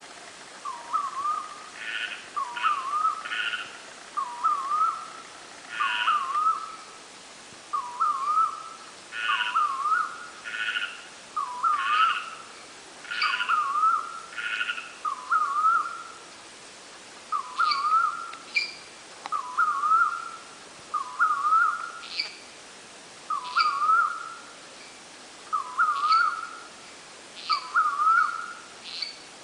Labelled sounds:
Silky-tailed Nightjar (Antrostomus sericocaudatus)
- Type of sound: song
- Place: Campo Belo do Sul, Santa Catarina, Brazil
- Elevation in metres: 900
- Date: 2012-09-07 18:31